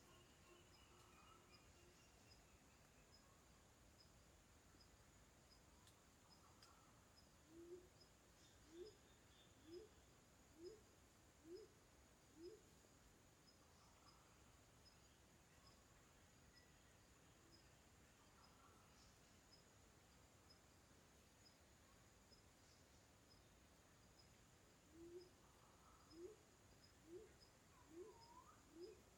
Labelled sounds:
Superb Fruit Dove (Ptilinopus superbus)